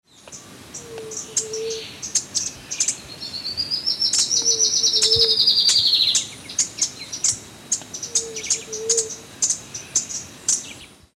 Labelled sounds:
Pale-legged Warbler (Myiothlypis signata)
- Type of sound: call, song
- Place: Jujuy: 4 km WNW monolith in PN Calilegua, Argentina
- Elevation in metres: 1500
- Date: 2000-02-04 07:30
- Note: Tape ref. A 155-173